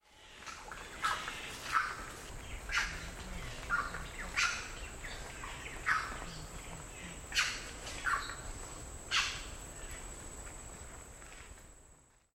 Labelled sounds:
Green Oropendola (Psarocolius viridis)
- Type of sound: call
- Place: Rio Grande forest reserve, Bolívar, Venezuela
- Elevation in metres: 160
- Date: 2015-02-05 00:00